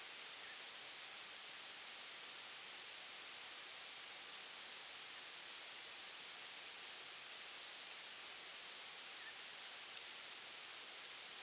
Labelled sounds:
Northern Pintail (Anas acuta)
- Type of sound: flight call, nocturnal flight call
- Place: Hov, Uppsala, Uppsala län, Sweden
- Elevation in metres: 30
- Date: 2021-06-01 00:27